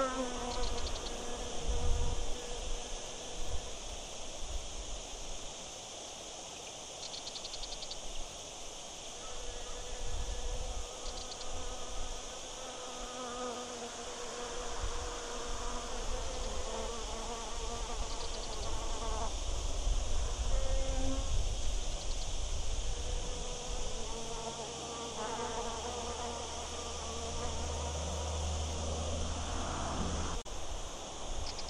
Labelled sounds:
Sardinian Warbler (Curruca melanocephala)
- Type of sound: call